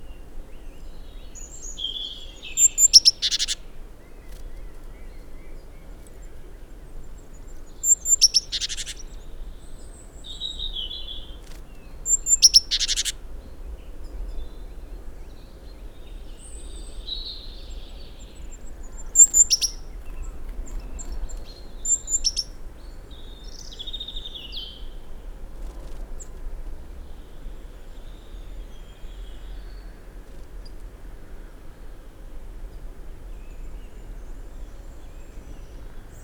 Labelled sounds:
Great Tit (Parus major)
- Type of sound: song
- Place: Dervaig, Argyll and Bute, Scotland, United Kingdom
- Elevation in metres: 0
- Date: 2013-04-19 07:29